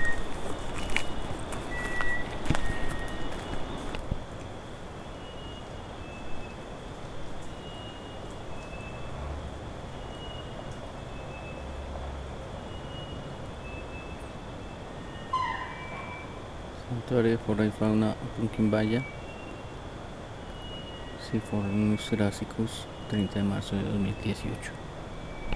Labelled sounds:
Chestnut-breasted Wren (Cyphorhinus thoracicus)
- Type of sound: song